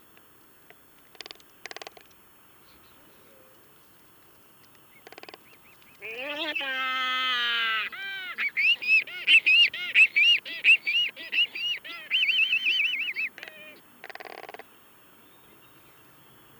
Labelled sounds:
Black-footed Albatross (Phoebastria nigripes)
- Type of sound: call